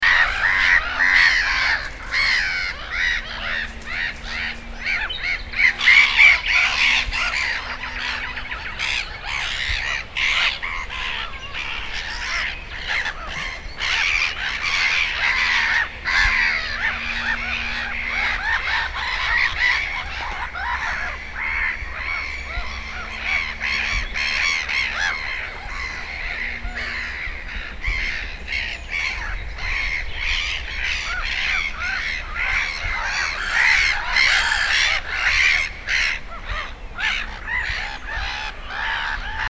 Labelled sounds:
Black-headed Gull (Chroicocephalus ridibundus)
- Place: Layrac-sur-Tarn, Haute-Garonne, Occitanie, France
- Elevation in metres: 100
- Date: 2021-04-20 8:00